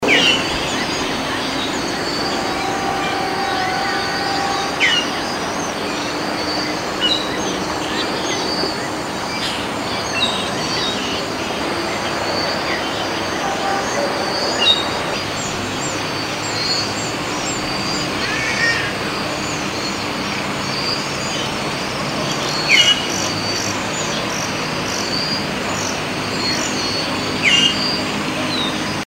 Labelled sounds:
Splendid Starling (Lamprotornis splendidus)
- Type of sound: call
- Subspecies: splendidus
- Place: Hotel Mondial, Bamenda, Cameroon
- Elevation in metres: 1300
- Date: 2012-04-02
- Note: Calling from the wooded gulley behind our hotel